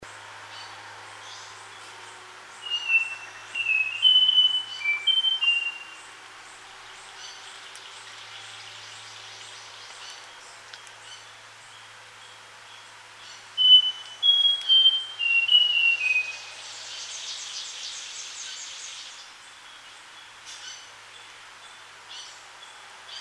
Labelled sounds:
Lesser Ground Robin (Amalocichla incerta)
- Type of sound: song
- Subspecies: brevicauda
- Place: Pigites trail near Kumul Lodge, Enga province, Papua New Guinea
- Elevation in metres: 2800
- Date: 2007-07-04 10:01